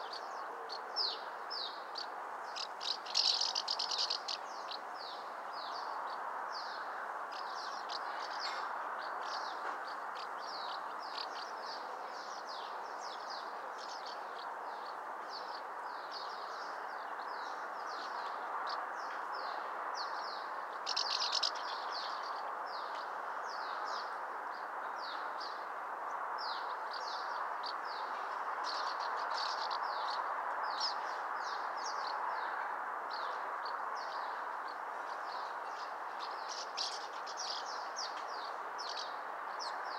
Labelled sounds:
Common House Martin (Delichon urbicum)
- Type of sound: flight call